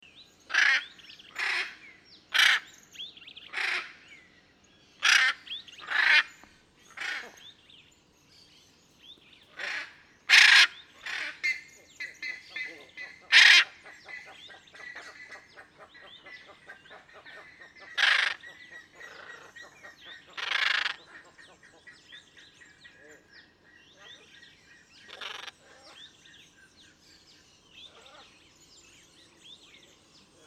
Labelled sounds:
Hyacinth Macaw (Anodorhynchus hyacinthinus)
- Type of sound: call
- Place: Porto Jofre, Mato Grosso, Brazil
- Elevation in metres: 110
- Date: 2012-10-15 06:00
- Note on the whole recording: natural vocalizations; calls from a pair of birds roosting in a large tree on the grounds of a hotel